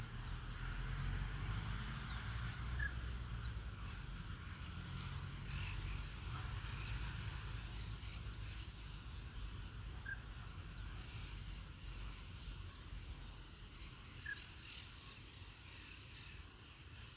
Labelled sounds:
Yellow-billed Pintail (Anas georgica)
- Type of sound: call
- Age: adult
- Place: FURG-Carreiros, Rio Grande, Rio Grande do Sul, Brazil
- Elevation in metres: 0
- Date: 2022-06-14 12:38